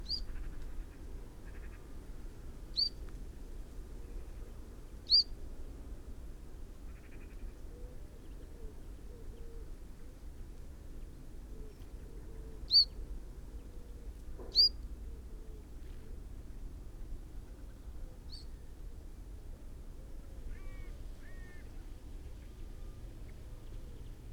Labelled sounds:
Common Chiffchaff (Phylloscopus collybita)
- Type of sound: call
- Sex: male
- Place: Ryedale District (near East Lutton), North Yorkshire, England, United Kingdom
- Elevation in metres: 90
- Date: 2013-09-21 08:05